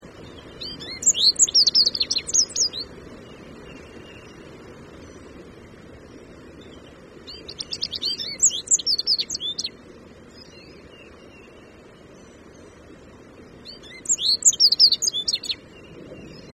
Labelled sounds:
American Goldfinch (Spinus tristis)
- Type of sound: song
- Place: Chesterfield County, VA, United States
- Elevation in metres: 50
- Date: 2004-04-17 7:15